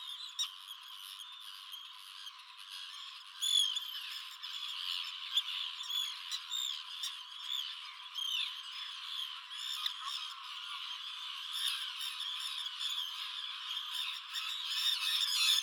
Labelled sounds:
Arctic Tern (Sterna paradisaea)